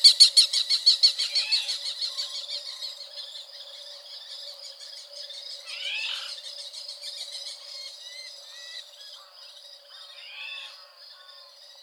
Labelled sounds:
Red-footed Falcon (Falco vespertinus)